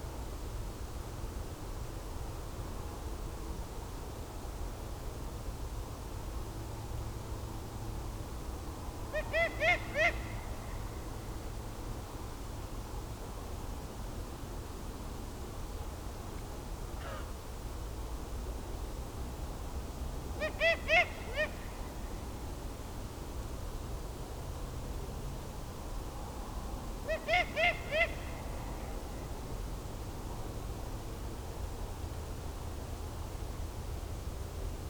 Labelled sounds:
Eurasian Eagle-Owl (Bubo bubo)
- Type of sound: alarm call